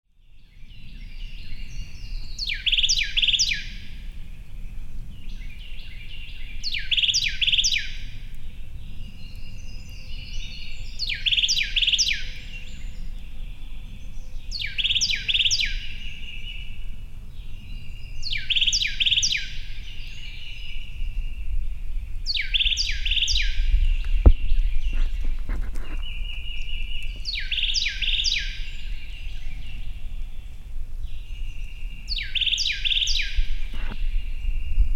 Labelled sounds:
Carolina Wren (Thryothorus ludovicianus)
- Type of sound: song
- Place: White River National Wildlife Refuge, Phillips County, Arkansas, United States
- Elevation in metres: 40
- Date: 2006-03-28 12:00
- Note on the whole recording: My vocal notes say "I thought that was going to be a Tufted Titmouse, but it’s a Carolina Wren." Thanks to Daniel Parker for helping to confirm the ID